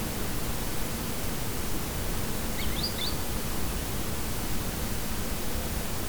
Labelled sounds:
Green Sandpiper (Tringa ochropus)
- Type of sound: nocturnal flight call
- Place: Cuenca Alta del Manzanares (near Soto del Real), Madrid, Comunidad de Madrid, Spain
- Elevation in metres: 950
- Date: 2021-10-19 00:00